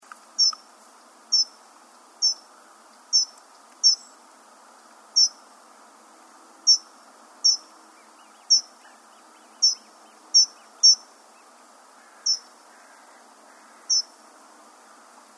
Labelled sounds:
Dunnock (Prunella modularis)
- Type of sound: call
- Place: Iteuil, Vienne, Poitou-Charentes, France
- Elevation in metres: 130
- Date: 2015-09-20 18:30